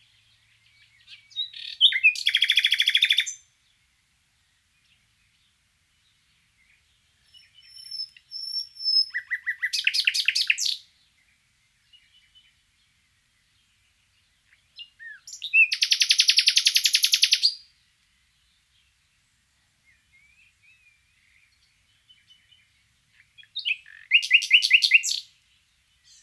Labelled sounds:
Common Nightingale (Luscinia megarhynchos)
- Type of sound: song